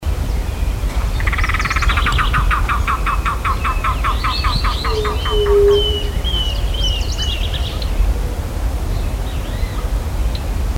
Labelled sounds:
Dark-billed Cuckoo (Coccyzus melacoryphus)
- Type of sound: song
- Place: Santiago del Estero: Destacamento El Guayacán, PN Copo, Argentina
- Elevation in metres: 180
- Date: 2021-11-14 18:17